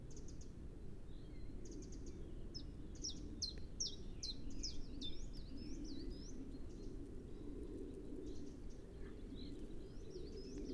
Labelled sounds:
Common Chiffchaff (Phylloscopus collybita)
- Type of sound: song
- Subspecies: collybita
- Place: Ryedale District, (near West Lutton), North Yorkshire, England, United Kingdom
- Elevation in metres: 100
- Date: 2019-04-09 06:24